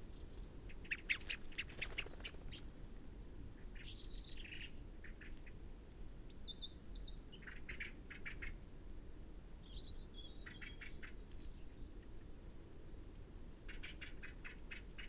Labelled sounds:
Common Blackbird (Turdus merula)